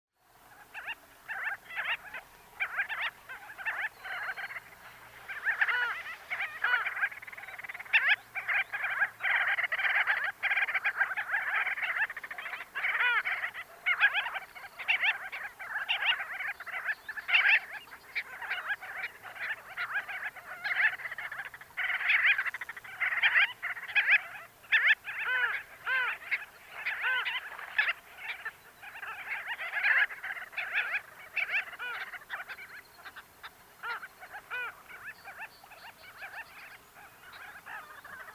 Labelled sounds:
Gull-billed Tern (Gelochelidon nilotica)
- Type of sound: flight call
- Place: Schrimpf Road, by Salton Sea, Calipatria, California, United States
- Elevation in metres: -70
- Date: 2011-06-10 17:44
- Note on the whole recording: Several feeding over marsh. Black Skimmers are the loud, single note "caw" calls